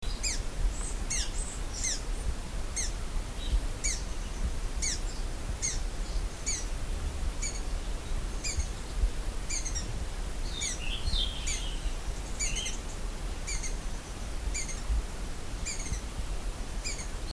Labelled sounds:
Brazilian Ruby (Clytolaema rubricauda)
- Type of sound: call
- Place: RPPN Prima Luna, Nova Trento, Santa Catarina, Brazil
- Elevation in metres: 900
- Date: 2010-01-20 11:00